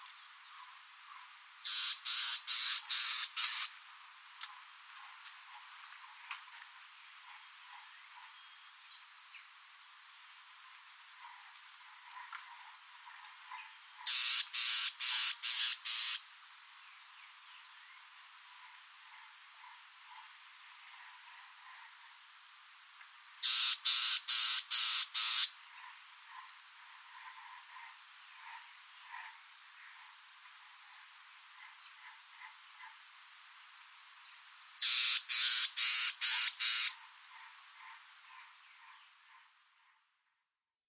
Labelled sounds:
Rufous-tailed Antbird (Drymophila genei)
- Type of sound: song
- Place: Pico da Caledônia, Nova Friburgo, RJ, Brazil
- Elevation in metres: 1800
- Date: 2015-10-01 09:30